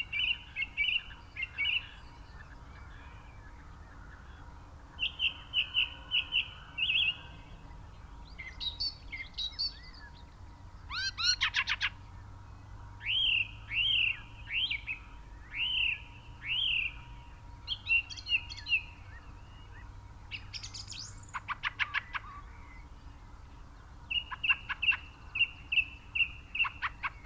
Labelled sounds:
Fieldfare (Turdus pilaris)